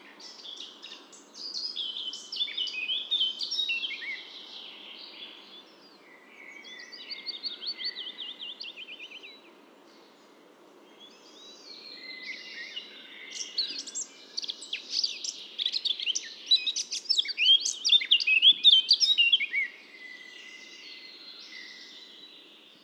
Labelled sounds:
Eurasian Blackcap (Sylvia atricapilla)
- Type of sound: song
- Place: Stora Tuvan, Umeå, Västerbottens län, Sweden
- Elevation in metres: 0
- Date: 2018-05-26 06:00